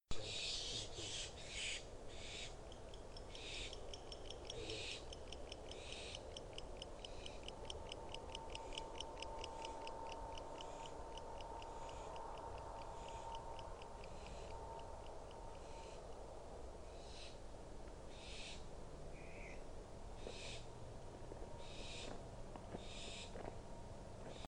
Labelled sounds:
American Barn Owl (Tyto furcata)
- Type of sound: alarm call, nocturnal flight call
- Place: Port Townsend, Jefferson County, Washington, United States
- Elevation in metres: 10
- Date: 2020-07-19 22:00
- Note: Recording starts with interaction calls between multiple individuals of unknown age, the clicking that begins after these calls in an in-flight sound, possibly an alarm sound. Recorded using iPhone and parabolic microphone. At least three different individuals were active this nice flying in and out of the artificial nest boxes in the tree and on the WDF&W boat barn. Actively hunting over the pasture. Gain increased using Audacity, no other editing applied